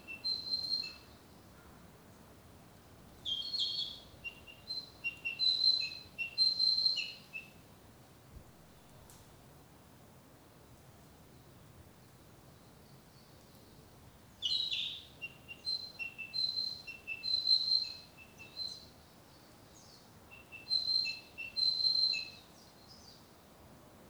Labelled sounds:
Narcissus Flycatcher (Ficedula narcissina)
- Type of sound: song